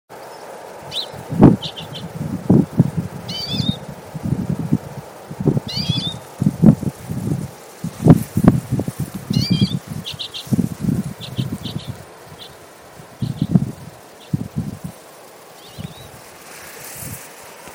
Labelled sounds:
Arctic Redpoll (Acanthis hornemanni)
- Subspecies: hornemanni
- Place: Norwick on Unst, United Kingdom
- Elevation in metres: 40
- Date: 2020-10-22 09:30